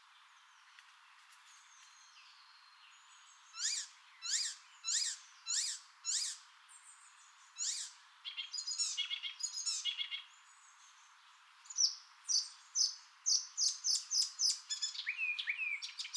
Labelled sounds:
Icterine Warbler (Hippolais icterina)
- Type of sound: song